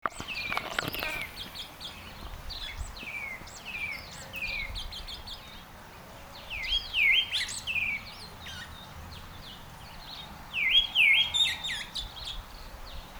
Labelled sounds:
Karoo Thrush (Turdus smithi)
- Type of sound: song
- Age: adult
- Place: Fleurdal, Bloemfontein, Free State, South Africa
- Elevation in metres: 1400
- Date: 2020-01-10 17:30